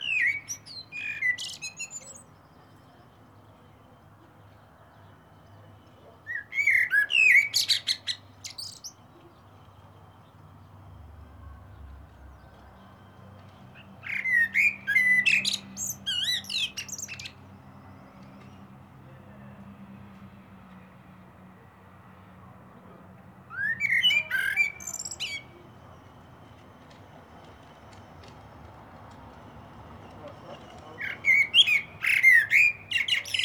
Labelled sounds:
Common Blackbird (Turdus merula)